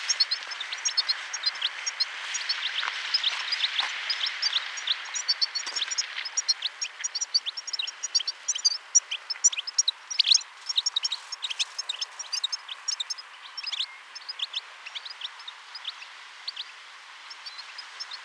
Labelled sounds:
European Goldfinch (Carduelis carduelis)
- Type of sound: call, flight call
- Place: Rogliano, Haute-Corse, Corse, France
- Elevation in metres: 0
- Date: 2019-04-13 07:00